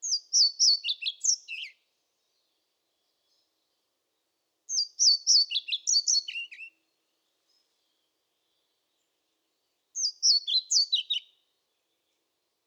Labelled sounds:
European Pied Flycatcher (Ficedula hypoleuca)
- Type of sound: song